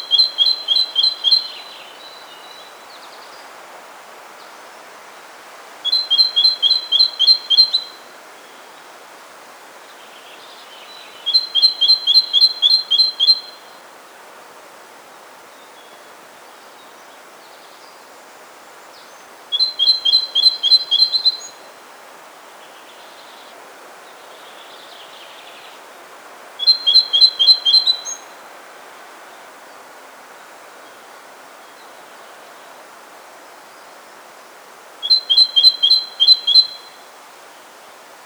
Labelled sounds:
Great Tit (Parus major)
- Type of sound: song